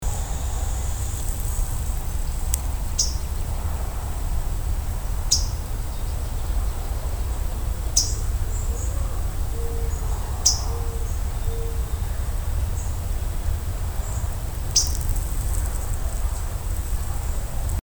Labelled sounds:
Northern Waterthrush (Parkesia noveboracensis)
- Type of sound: call
- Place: Fargo, Cass County, North Dakota, United States
- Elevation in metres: 260
- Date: 2018-05-09 15:30
- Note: Five call notes from a northern waterthrush with some traffic noise